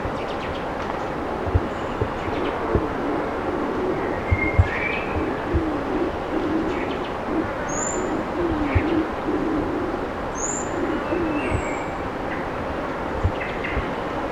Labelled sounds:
Trocaz Pigeon (Columba trocaz)
- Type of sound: song
- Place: Parque natural do ribeiro Frio, Madeira, Portugal
- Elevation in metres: 650
- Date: 2014-08-02 09:36
- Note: song, very low pitched sound